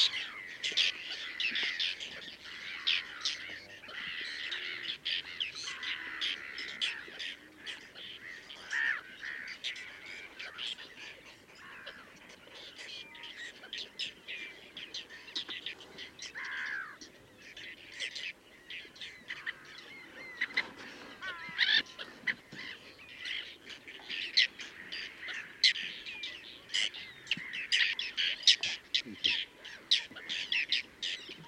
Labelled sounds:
Whiskered Tern (Chlidonias hybrida)